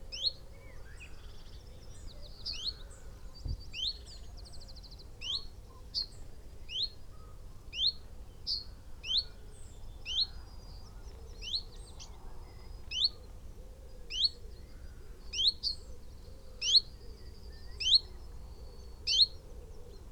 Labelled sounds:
Common Chiffchaff (Phylloscopus collybita)